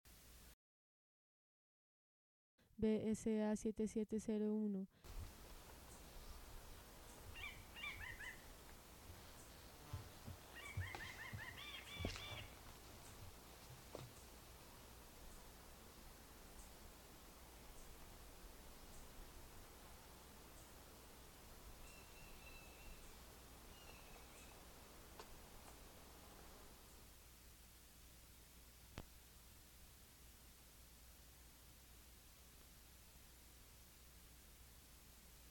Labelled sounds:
Southern Mountain Cacique (Cacicus chrysonotus)
- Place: La Cristalina, Colombia
- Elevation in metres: 3100
- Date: 2002-02-21